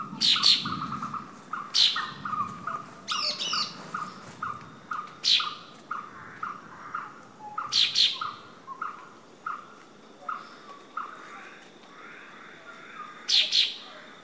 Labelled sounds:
Sultan Tit (Melanochlora sultanea)
- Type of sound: call
- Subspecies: flavocristata
- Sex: male
- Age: adult
- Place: Telecom loop. Fraser's Hill (Bukit Fraser), Pahang, Malaysia
- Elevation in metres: 1300
- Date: 2019-10-17 18:00